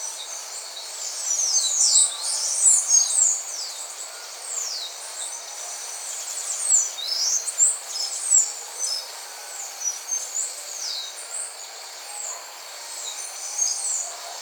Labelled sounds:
Bananaquit (Coereba flaveola)
- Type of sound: song